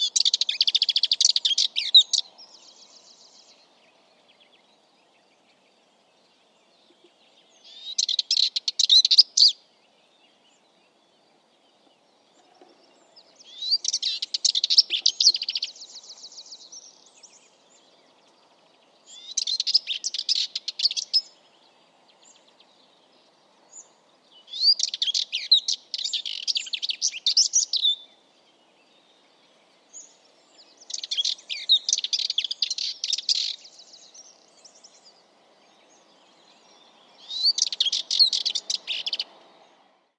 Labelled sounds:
Western Subalpine Warbler (Curruca iberiae)
- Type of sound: song